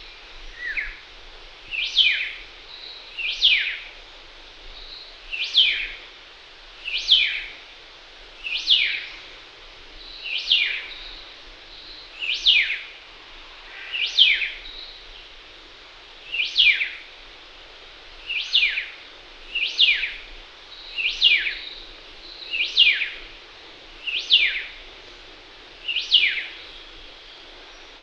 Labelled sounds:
Black-faced Monarch (Monarcha melanopsis)